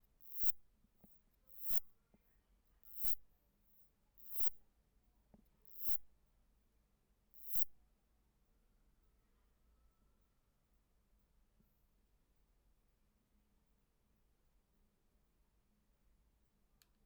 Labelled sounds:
Crimean Bright Bush-cricket (Poecilimon tauricus)
- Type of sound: calling song
- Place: Crimea, Babugan Yayla, Ukraine
- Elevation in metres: 1500
- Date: 2010-07-28 19:03